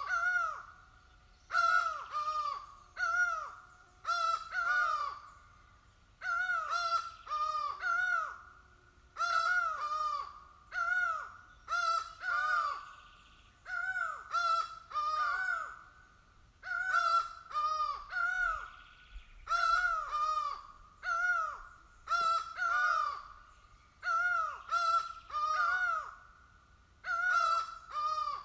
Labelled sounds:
Laughing Falcon (Herpetotheres cachinnans)
- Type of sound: duet